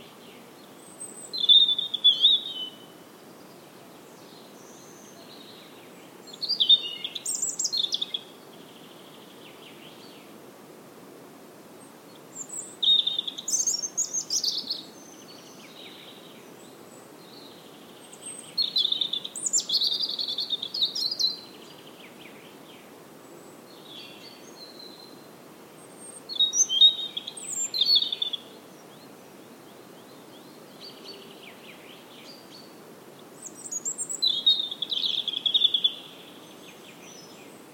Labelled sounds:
European Robin (Erithacus rubecula)
- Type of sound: song